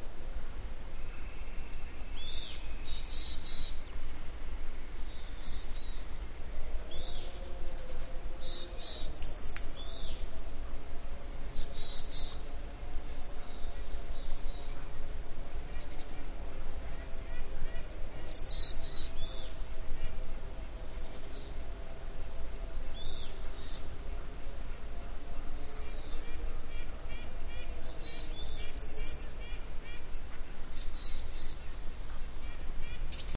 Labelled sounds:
Brown Creeper (Certhia americana)
- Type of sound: song